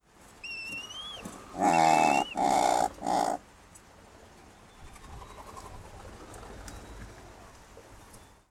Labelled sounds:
Razorbill (Alca torda)
- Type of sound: begging call, call
- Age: adult, nestling
- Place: Bonden, Umeå kommun, Sweden
- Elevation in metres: -20
- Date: 2020-07-15 07:30